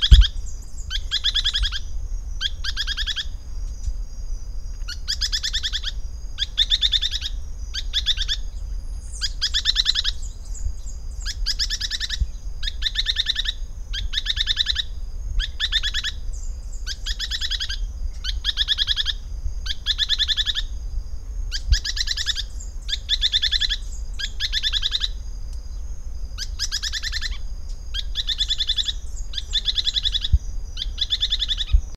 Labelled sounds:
Spix's Spinetail (Synallaxis spixi)
- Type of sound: song